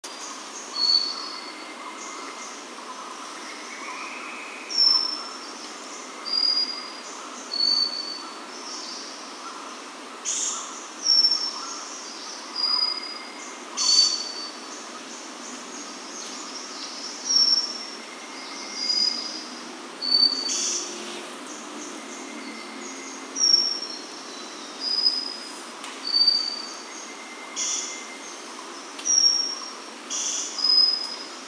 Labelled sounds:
Pygmy Cupwing (Pnoepyga pusilla)
- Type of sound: song
- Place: KM 34.5 Trail, Doi Inthanon National Park, Thailand
- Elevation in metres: 1600
- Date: 2019-01-12 07:30